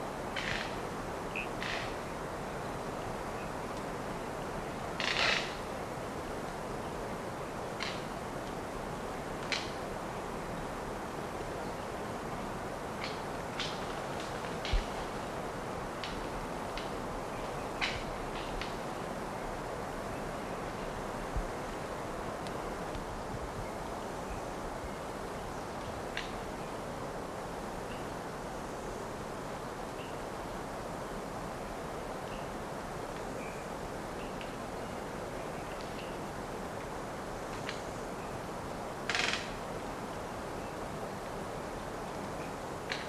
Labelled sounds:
Black-billed Mountain Toucan (Andigena nigrirostris)
- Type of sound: non vocal